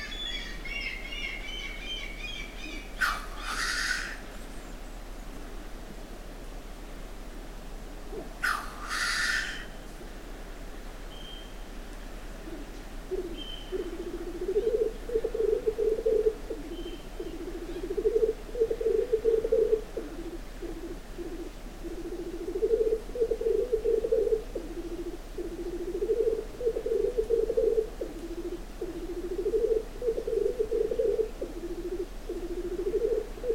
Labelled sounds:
Black Grouse (Lyrurus tetrix)